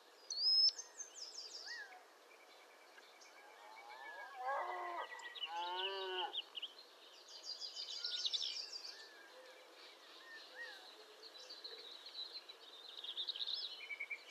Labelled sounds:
Brown-headed Cowbird (Molothrus ater)